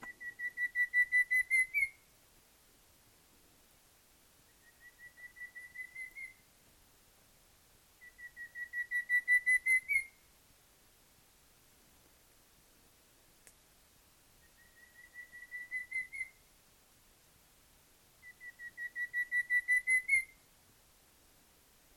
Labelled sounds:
Speckle-breasted Antpitta (Cryptopezus nattereri)
- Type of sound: song
- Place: KM12, Agulhas Negras road, Parque Nacional Itatiaia, Rio de Janeiro state, Brazil
- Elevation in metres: 2350
- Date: 2012-03-18 16:07
- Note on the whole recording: After playback. Distance to mic. 5m. >20 min after playback. Now countersinging with another individual. Singing from 45 degree-angled branch 1.5m above ground